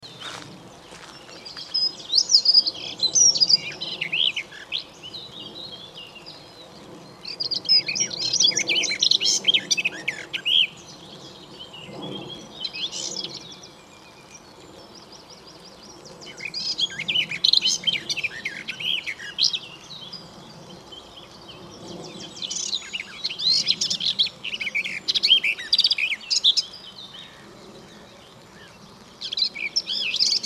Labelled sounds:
Garden Warbler (Sylvia borin)
- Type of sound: song, subsong
- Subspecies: borin
- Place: Fishers Green, Lea Valley Park, United Kingdom
- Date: 2012-06-02 09:45
- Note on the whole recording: Dunnock singing at the beginning